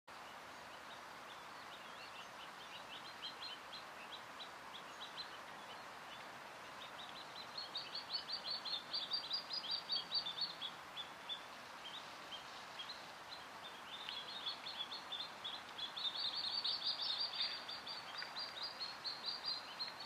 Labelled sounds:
Little Grebe (Tachybaptus ruficollis)
- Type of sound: begging call
- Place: parque del alamillo, sevilla, andalucía, Spain
- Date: 2015-09-28